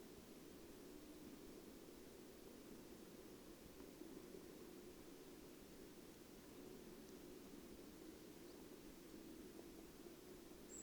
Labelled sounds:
Eurasian Three-toed Woodpecker (Picoides tridactylus)
- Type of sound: drumming